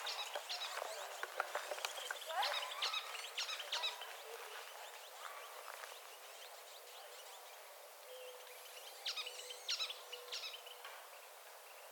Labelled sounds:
Brown-headed Nuthatch (Sitta pusilla)
- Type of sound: call
- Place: Maryland (near Berlin), Worcester County, Maryland, United States
- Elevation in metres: 0
- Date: 2022-04-21 07:00